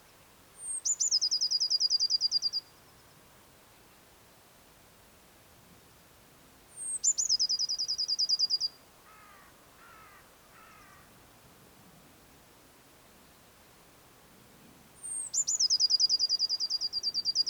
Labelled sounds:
Eurasian Blue Tit (Cyanistes caeruleus)
- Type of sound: song